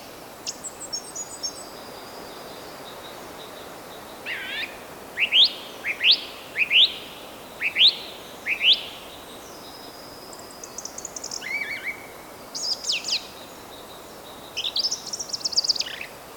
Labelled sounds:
Song Thrush (Turdus philomelos)
- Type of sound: song